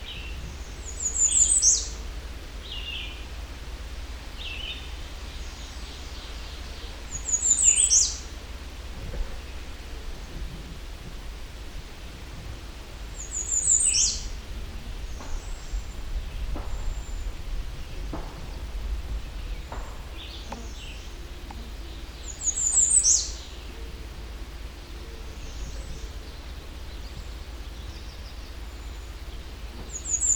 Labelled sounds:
American Redstart (Setophaga ruticilla)
- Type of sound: song
- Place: Marsh Rd (near Milbridge), Washington County, Maine, United States
- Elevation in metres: 20
- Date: 2017-06-08 8:27
- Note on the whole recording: Natural vocalization from wooded area